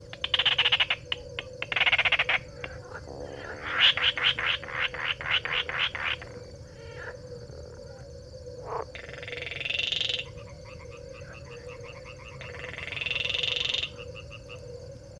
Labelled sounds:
Baillon's Crake (Zapornia pusilla)
- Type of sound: call, song
- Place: Nagypirit, Ajkai, Veszprém, Hungary
- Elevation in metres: 120
- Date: 2015-06-08 22:30